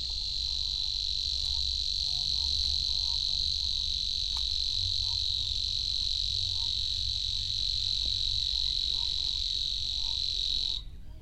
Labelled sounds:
Savi's Warbler (Locustella luscinioides)
- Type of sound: song